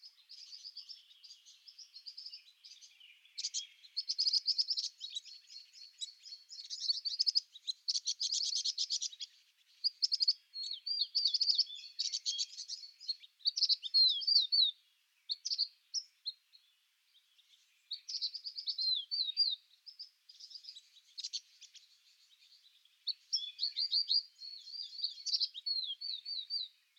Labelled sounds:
Vinous-throated Parrotbill (Sinosuthora webbiana)